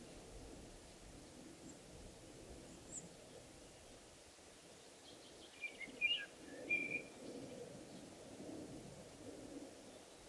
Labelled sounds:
Semicollared Flycatcher (Ficedula semitorquata)